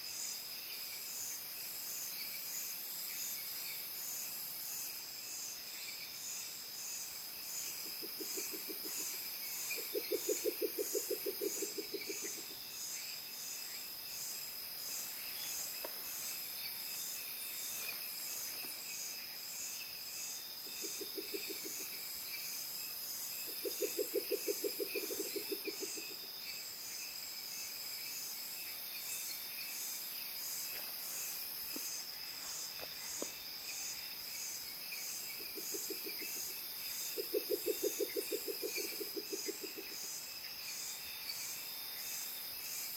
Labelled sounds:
Spectacled Owl (Pulsatrix perspicillata)